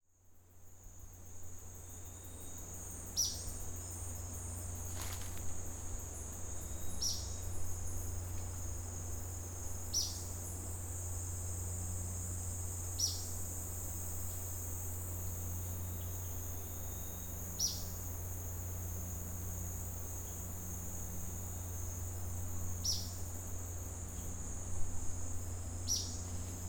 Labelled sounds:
Ornate Flycatcher (Myiotriccus ornatus)
- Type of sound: song
- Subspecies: phoenicurus
- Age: adult
- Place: Cóndor Mirador road, El Pangui, Zamora Chinchipe, Ecuador
- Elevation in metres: 1500
- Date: 2019-09-05 09:30